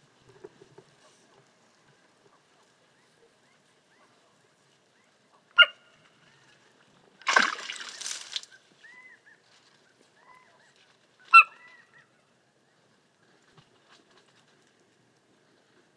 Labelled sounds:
Pied-billed Grebe (Podilymbus podiceps)